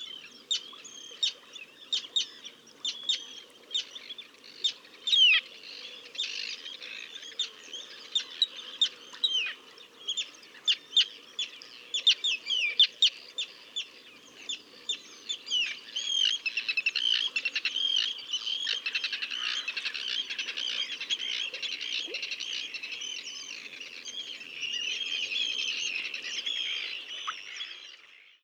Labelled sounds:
Arctic Tern (Sterna paradisaea)
- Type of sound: call